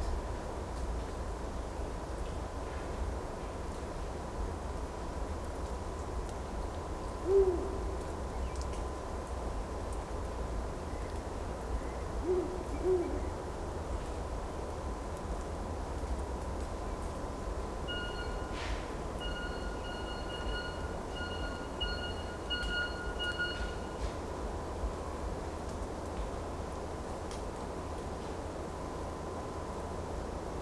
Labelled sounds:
Ural Owl (Strix uralensis)